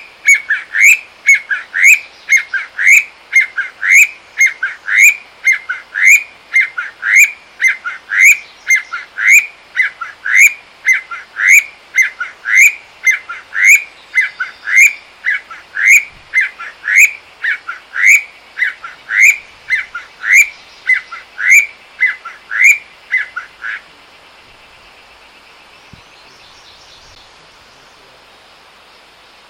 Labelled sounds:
Chinese Bamboo Partridge (Bambusicola thoracicus)